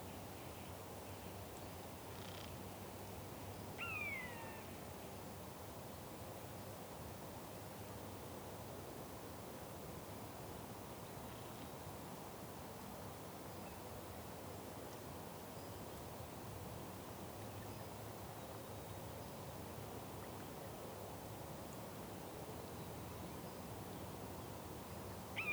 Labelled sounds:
Eurasian Jay (Garrulus glandarius)
- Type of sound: call